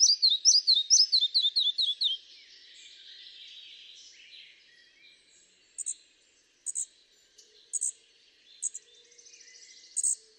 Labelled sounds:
Red-breasted Flycatcher (Ficedula parva)
- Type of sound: song